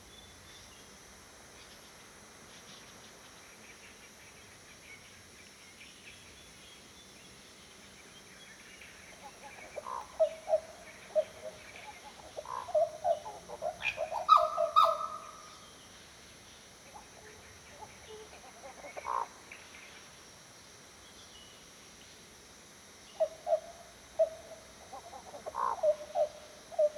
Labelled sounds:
Black Butcherbird (Melloria quoyi)
- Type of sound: song